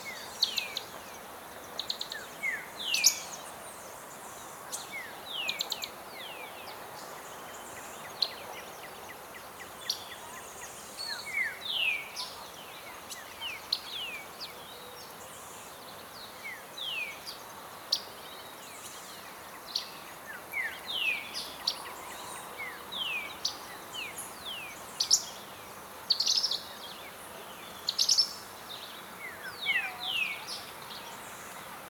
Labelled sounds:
Snowy-throated Kingbird (Tyrannus niveigularis)
- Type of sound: call